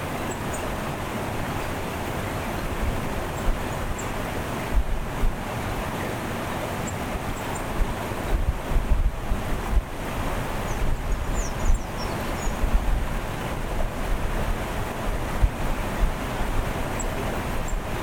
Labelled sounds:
Spangle-cheeked Tanager (Tangara dowii)
- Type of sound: call